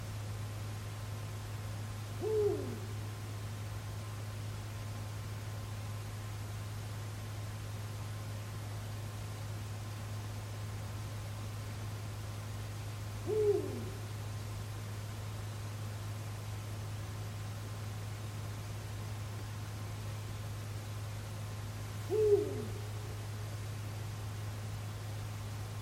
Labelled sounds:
Eurasian Eagle-Owl (Bubo bubo)
- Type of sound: song
- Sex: male
- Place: Abay, Spain
- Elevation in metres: 800
- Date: 2022-12-18 00:00
- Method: in the hand